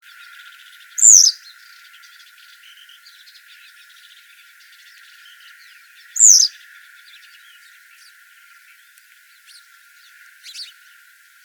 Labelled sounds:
Western Yellow Wagtail (Motacilla flava)
- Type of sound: song
- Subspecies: feldegg
- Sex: male
- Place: Karaulbazar District, Bukhara Province, Uzbekistan
- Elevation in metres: 220
- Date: 2014-05-08 06:00